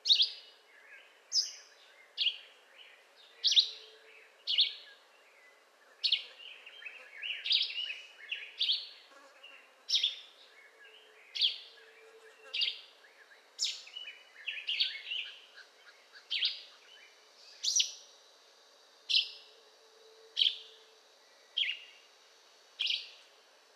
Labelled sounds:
Yellow-green Vireo (Vireo flavoviridis)
- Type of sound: song